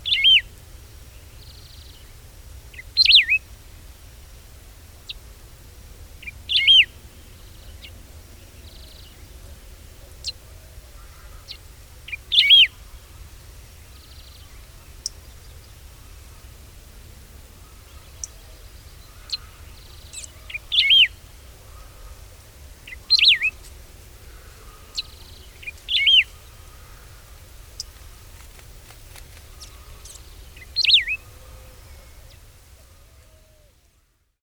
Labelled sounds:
Wedge-tailed Grass Finch (Emberizoides herbicola)
- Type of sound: song